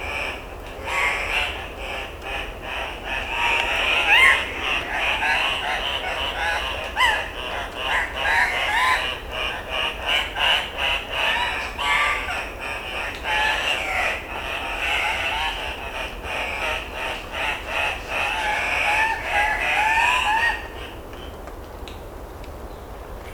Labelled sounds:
Andean Cock-of-the-rock (Rupicola peruvianus)